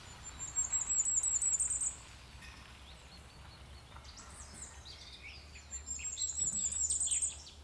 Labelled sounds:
Common Firecrest (Regulus ignicapilla)
- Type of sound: call, song
- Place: Breckland District (near Lynford), Norfolk, England, United Kingdom
- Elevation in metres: 20
- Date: 2024-03-30 10:00